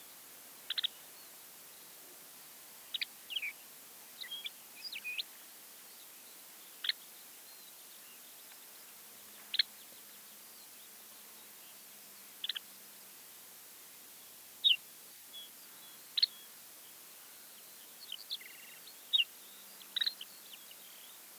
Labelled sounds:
Lapland Longspur (Calcarius lapponicus)
- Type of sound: song